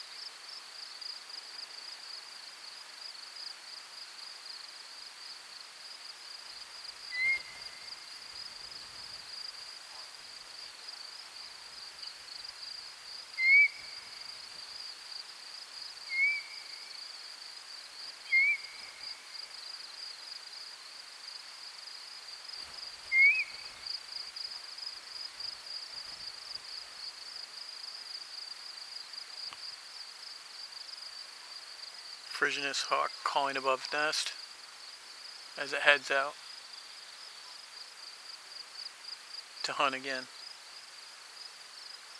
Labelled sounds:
Ferruginous Hawk (Buteo regalis)
- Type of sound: call
- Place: Big Butter Creek Lane, Morrow County, Oregon, United States
- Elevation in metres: 440
- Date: 2022-06-15 14:35